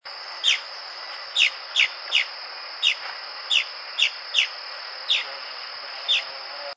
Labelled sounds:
Dusky-tailed Antbird (Drymophila malura)
- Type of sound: alarm call
- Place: Taquaril - Petrópolis - RJ, Brazil
- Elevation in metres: 1000
- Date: 2007-04-23 10:40